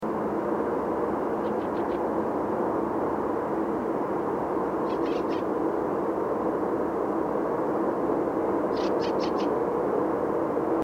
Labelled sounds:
Fieldfare (Turdus pilaris)
- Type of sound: flight call
- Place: Thames View Hill, Chafford Hundred, United Kingdom
- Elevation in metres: 30
- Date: 2017-10-30 23:30
- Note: recorded during a nocturnal recording